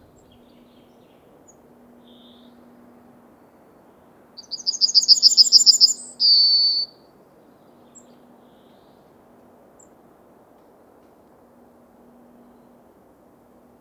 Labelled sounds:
Yellowhammer (Emberiza citrinella)
- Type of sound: song